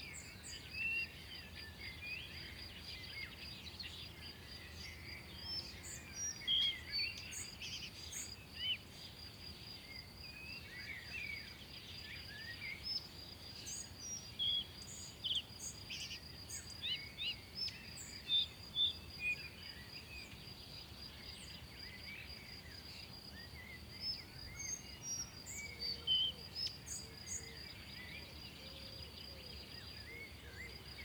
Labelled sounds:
Collared Flycatcher (Ficedula albicollis)